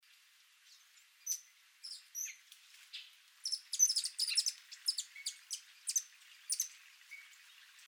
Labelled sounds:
Blue-throated Mountaingem (Lampornis clemenciae)
- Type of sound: call, interaction calls
- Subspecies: bessophilus
- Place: Portal, Arizona, United States
- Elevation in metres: 1400
- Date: 2009-04-25 09:13